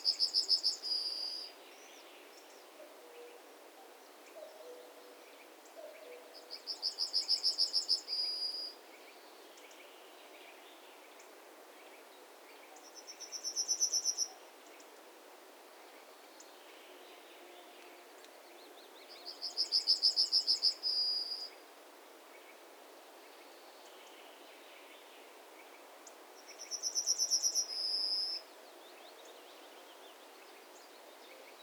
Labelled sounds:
Yellowhammer (Emberiza citrinella)
- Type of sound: song